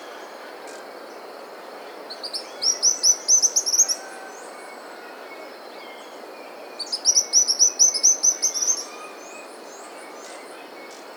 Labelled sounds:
Tropical Kingbird (Tyrannus melancholicus)
- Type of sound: song
- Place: Ukuku Rural Lodge, Juntas, Ibague, Tolima, Colombia @ (4.5585, -75.3275), Colombia
- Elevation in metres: 1900
- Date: 2020-02-18 07:30